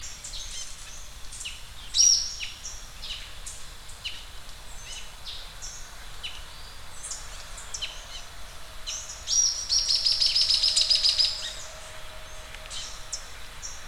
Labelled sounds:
Social Flycatcher (Myiozetetes similis)
- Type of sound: call
- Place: Angra dos Reis, Rio de Janeiro, Brazil
- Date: 2004-07-26 06:30
- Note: ID certainty 100%. (Archiv. tape 324 side A track 48 seq. A)